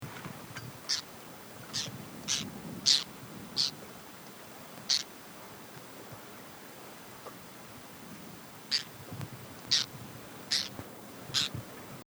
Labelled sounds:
Whiskered Tern (Chlidonias hybrida)
- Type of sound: call
- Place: Khok Kham, Samut Sakhon, Thailand
- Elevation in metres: 0
- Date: 2002-04-06